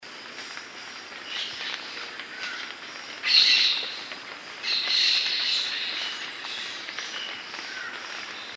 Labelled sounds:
Plain Parakeet (Brotogeris tirica)
- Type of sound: flight call
- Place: Serra do Quengo, Usina Frei Caneca, Jaqueira, Pernambuco, Brazil
- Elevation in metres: 750
- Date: 2003-10-03 7:03
- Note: DCB 458-7i